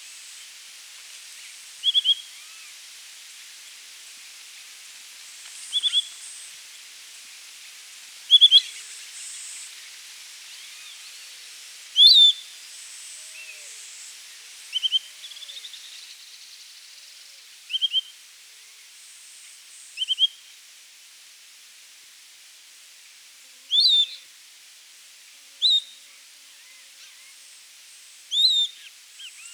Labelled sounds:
Piratic Flycatcher (Legatus leucophaius)